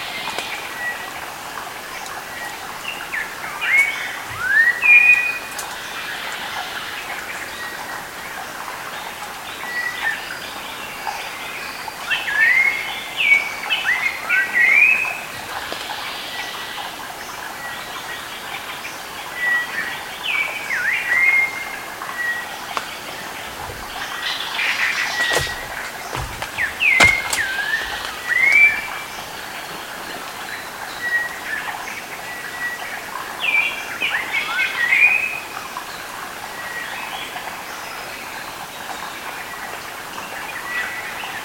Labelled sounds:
Tanzanian Illadopsis (Illadopsis distans)
- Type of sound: song